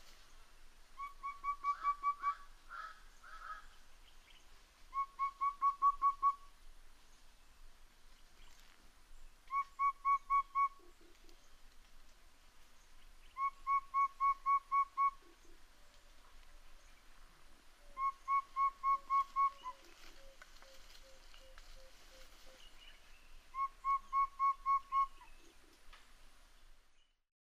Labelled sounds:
White-spotted Flufftail (Sarothrura pulchra)
- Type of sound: call